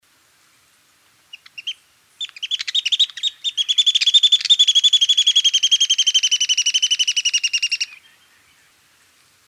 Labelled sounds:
Des Murs's Wiretail (Sylviorthorhynchus desmurii)
- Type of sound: call, aggressive call
- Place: Piedra Azul Alto, Puerto Montt, Llanquihue, Los Lagos, Chile
- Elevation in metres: 100
- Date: 2020-03-01 12:35